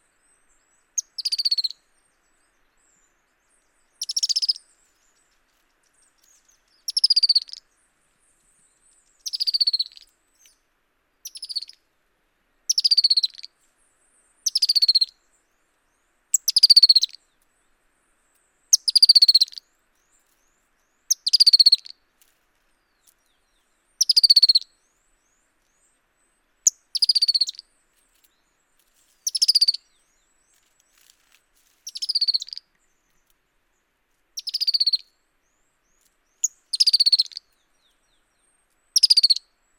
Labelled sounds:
Marcapata Spinetail (Cranioleuca marcapatae)
- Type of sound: song